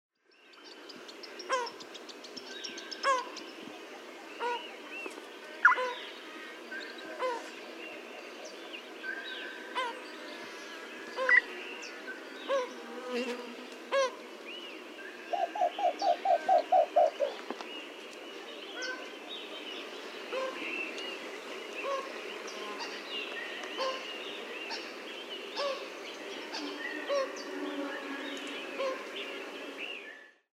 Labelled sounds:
White-throated Tapaculo (Scelorchilus albicollis)
- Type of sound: call, song
- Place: Parque Nacional La Campana, Sector Cajón, V Región, Chile
- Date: 2018-12-09 09:00